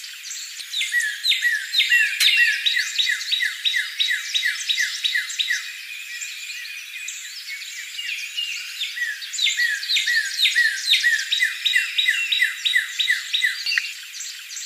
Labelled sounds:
Northern Cardinal (Cardinalis cardinalis)
- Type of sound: song
- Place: 1, Charlotte (near Charlotte), Mecklenburg, North Carolina, United States
- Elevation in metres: 190
- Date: 2013-04-08 08:00